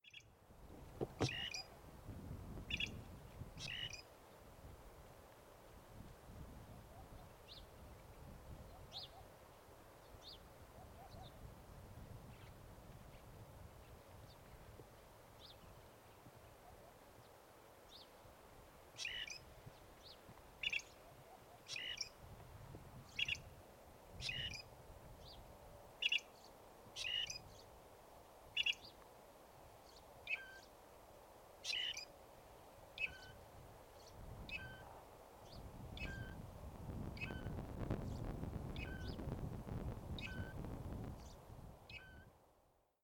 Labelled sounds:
Great Grey Shrike (Lanius excubitor)
- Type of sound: song
- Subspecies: pallidirostris
- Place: Lulu Island, Abu Dhabi, United Arab Emirates
- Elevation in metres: 0
- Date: 2020-03-14 10:30
- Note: Migrant male singing at close range from crown of small tree. High pass filter at 1000Hz/6db applied to reduce wind hum. Same bird as featured at XC544162